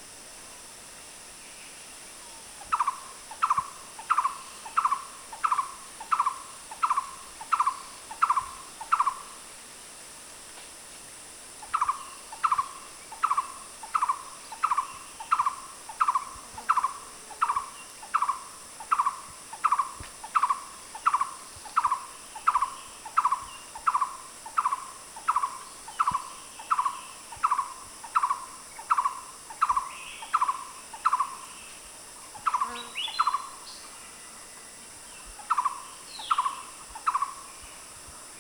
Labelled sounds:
Blue-throated Barbet (Psilopogon asiaticus)
- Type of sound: song